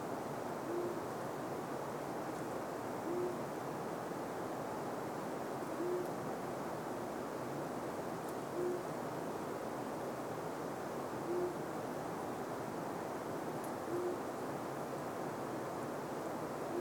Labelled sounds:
Long-eared Owl (Asio otus)
- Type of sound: song